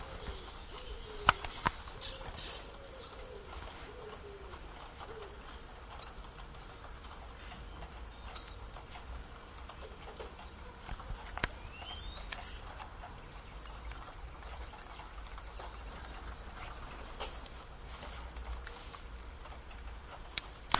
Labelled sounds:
Common Starling (Sturnus vulgaris)
- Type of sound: call
- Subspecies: vulgaris
- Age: adult
- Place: Gmina Kęty (near Kęty), Powiat oświęcimski, Małopolskie, Poland
- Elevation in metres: 280
- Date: 2022-04-01 14:00
- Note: feeding on a lawn during cloudy and snowy day